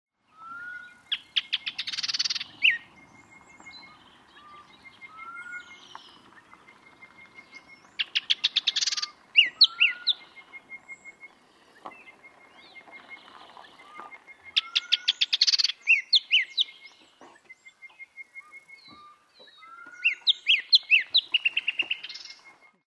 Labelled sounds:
Chestnut-vented Warbler (Curruca subcoerulea)
- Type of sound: song
- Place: Spioenkop Dam area, Kwazulu-Natal, South Africa
- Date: 2014-10-27 13:00